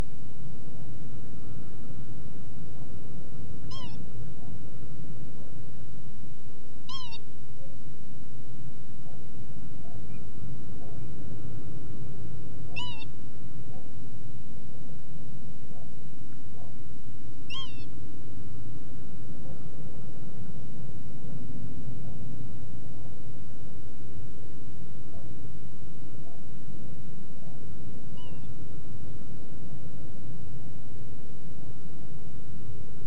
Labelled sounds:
Northern Lapwing (Vanellus vanellus)
- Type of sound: nocturnal flight call
- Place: Tacumshane, Wexford, County Wexford, Ireland
- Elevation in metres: 0
- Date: 2022-01-17 17:39